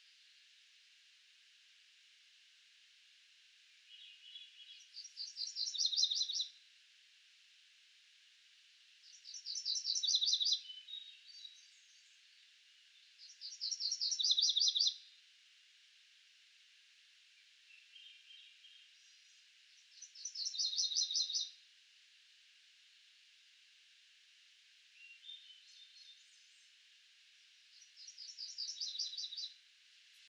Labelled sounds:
MacGillivray's Warbler (Geothlypis tolmiei)
- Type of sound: song